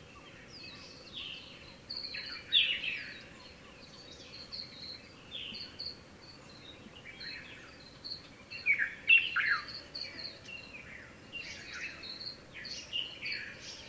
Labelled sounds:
White-spectacled Bulbul (Pycnonotus xanthopygos)
- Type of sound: song